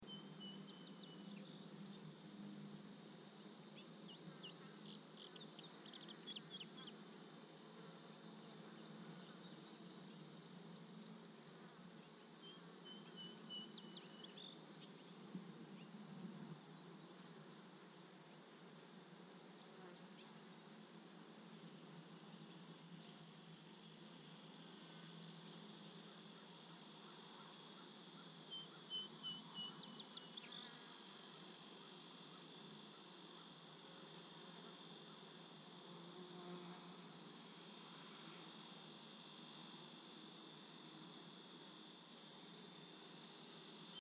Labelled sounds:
Grasshopper Sparrow (Ammodramus savannarum)
- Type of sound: song
- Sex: male
- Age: adult
- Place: Woodmont Orchard Hollis, Hillsborough County, New Hampshire, United States
- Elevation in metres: 120
- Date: 2019-07-25 10:00